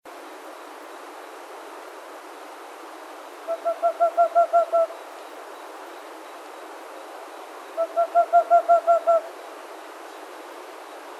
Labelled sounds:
Whiskered Screech Owl (Megascops trichopsis)
- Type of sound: call, song
- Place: Sunny Flat CG, Cave Creek Canyon, Cochise Co., Arizona, United States
- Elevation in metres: 1600
- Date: 2009-05-09 22:30
- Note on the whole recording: Response to whistled imitation from a bird (same as in XC216791) perched 2-4m up in juniper/oak woodland at bottom of canyon. I whistled at about 35 sec (edited out), and the bird flew over my head and responded with 'morse code call' switching to normal song again